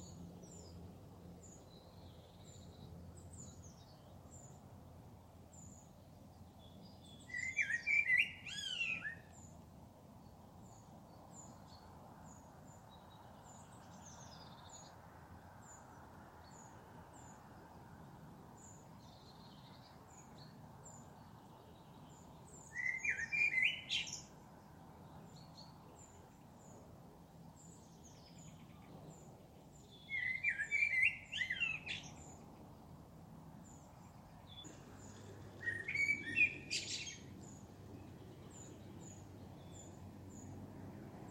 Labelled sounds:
Common Blackbird (Turdus merula)
- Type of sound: song